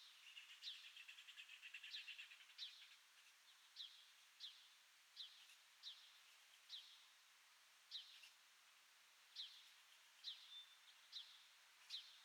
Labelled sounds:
House Sparrow (Passer domesticus)